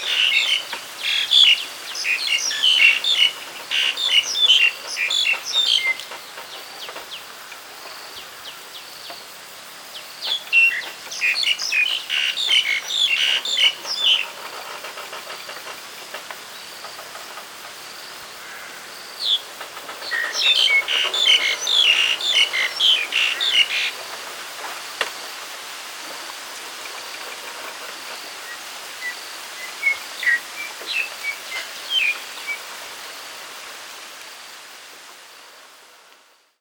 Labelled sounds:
Black-collared Starling (Gracupica nigricollis)
- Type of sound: song